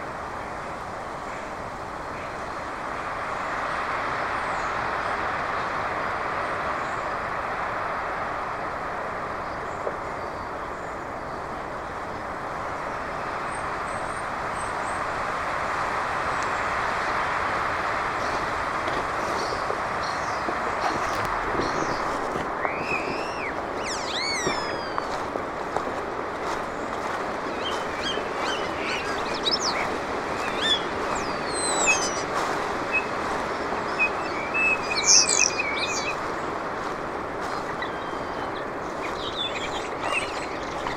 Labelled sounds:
Common Starling (Sturnus vulgaris)
- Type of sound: song